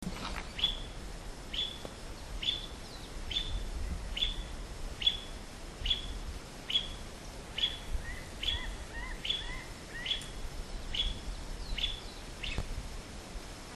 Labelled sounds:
Lesser Honeyguide (Indicator minor)
- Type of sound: song
- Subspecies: teitensis
- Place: Sultan Hamud, Kenya
- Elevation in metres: 1390
- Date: 2011-01-25 10:00